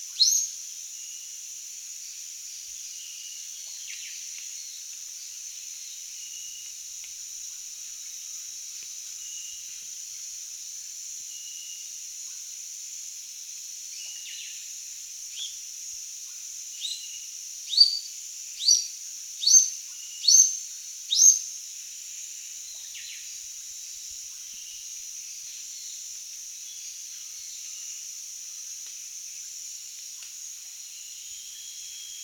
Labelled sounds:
Orange-eyed Flatbill (Tolmomyias traylori)
- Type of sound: song